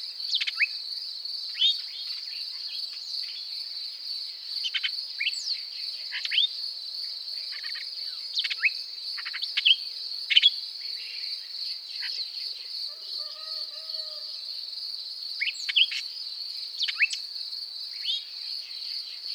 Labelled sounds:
Hooded Oriole (Icterus cucullatus)
- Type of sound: dawn song